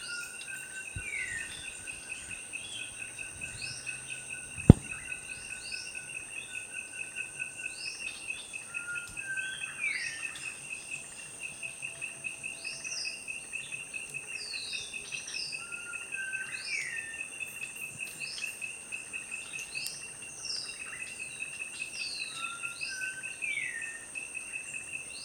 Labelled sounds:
White-tailed Alethe (Alethe diademata)
- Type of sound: masl approx song
- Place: Atewa Forest, Ghana
- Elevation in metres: 550
- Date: 2021-10-29 08:30